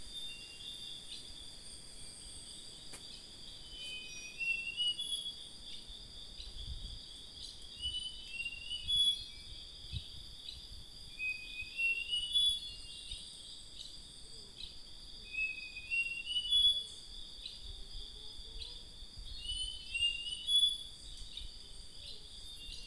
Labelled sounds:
Slaty-backed Nightingale-Thrush (Catharus fuscater)
- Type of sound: song
- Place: Cerro Chucanti, Panamá Province, Panama
- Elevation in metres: 1300
- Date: 2023-04-13 16:44